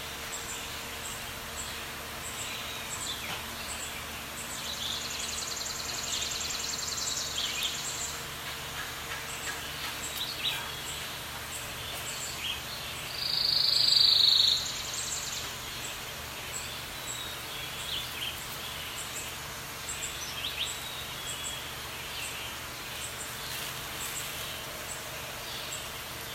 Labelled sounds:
Pine Warbler (Setophaga pinus)
- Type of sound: song